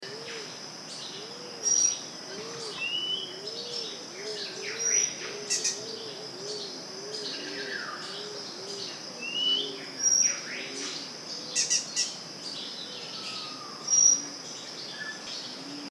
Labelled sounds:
Golden-bellied Flyrobin (Microeca hemixantha)
- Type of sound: call
- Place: Tanimbar Islands: Site 1 Yamdena, Maluku, Indonesia
- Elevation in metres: 40
- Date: 2012-08-20 16:20
- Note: High pitched calls (e.g. the first note on cut). Feeding and calling quite high in a tangle of vines